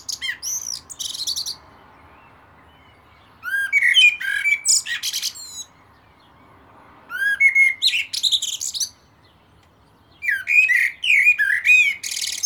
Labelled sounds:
Common Blackbird (Turdus merula)
- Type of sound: song